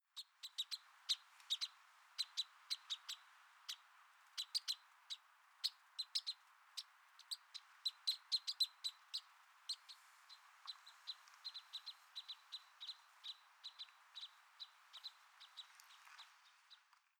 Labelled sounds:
Chilean Seaside Cinclodes (Cinclodes nigrofumosus)
- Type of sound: begging call, call, duel calls
- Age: adult
- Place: Isla Chungungo, Chile
- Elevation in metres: 30
- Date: 2020-01-05 15:37
- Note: Raw File: ZOOM0014Tr1.WAV Pinto's File: ZOOM0014Tr1 - Churrete costero - llamados.WAV (.mp3)